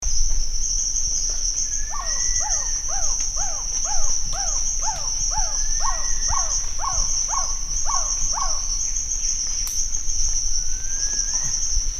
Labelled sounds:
Black-tailed Trogon (Trogon melanurus)
- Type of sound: song
- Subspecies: eumorphus
- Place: Margem esquerda do rio Juruena, Fontanilhas, Juína, Mato Grosso, Brazil
- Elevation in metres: 240
- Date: 2012-01-18 7:55